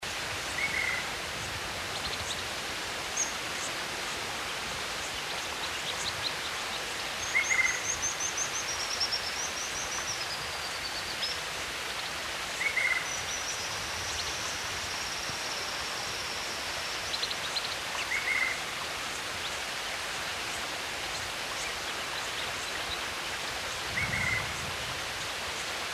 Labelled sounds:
Chami Antpitta (Grallaria alvarezi)
- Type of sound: song
- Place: Antioquia: Páramo de Frontino, Colombia
- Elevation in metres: 3300
- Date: 2004-08-11 06:05
- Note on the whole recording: Tape ref. B 113-133